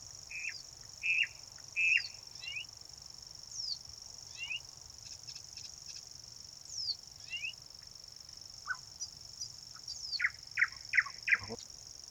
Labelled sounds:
Thrush Nightingale (Luscinia luscinia)
- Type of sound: song